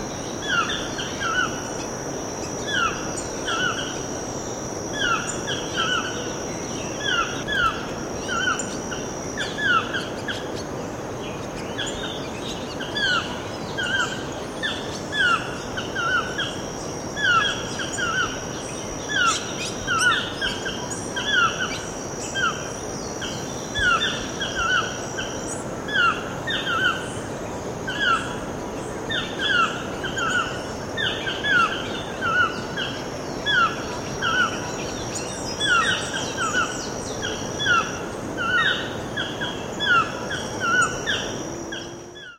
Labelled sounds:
Yellow-throated Toucan (Ramphastos ambiguus)
- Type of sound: song